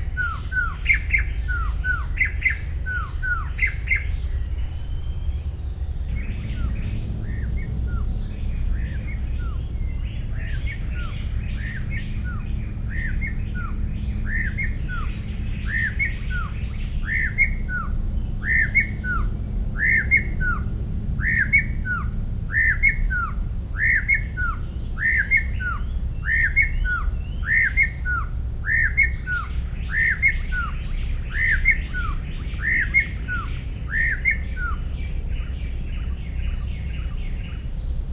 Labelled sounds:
Yellow-tailed Oriole (Icterus mesomelas)
- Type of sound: song